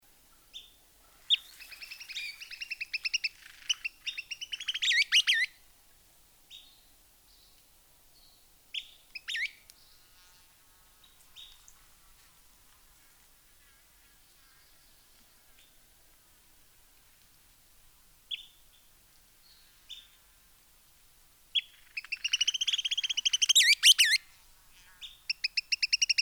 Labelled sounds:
Hammond's Flycatcher (Empidonax hammondii)
- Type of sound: call
- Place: Spring Gulch, Chaffee Co., Colorado, United States
- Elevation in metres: 2500
- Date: 2012-05-30 10:30